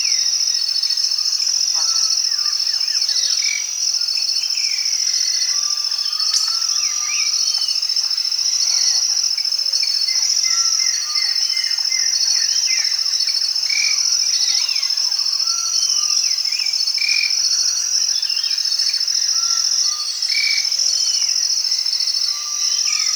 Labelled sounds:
Acre Tody-Tyrant (Hemitriccus cohnhafti)
- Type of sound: song?